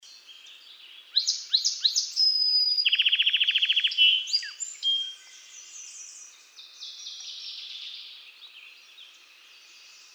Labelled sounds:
Song Sparrow (Melospiza melodia)
- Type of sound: song
- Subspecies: inexspectata
- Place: Tyhee Lake Provincial Park, near Telkwa, British Columbia, Canada
- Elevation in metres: 500
- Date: 2014-06-22 05:33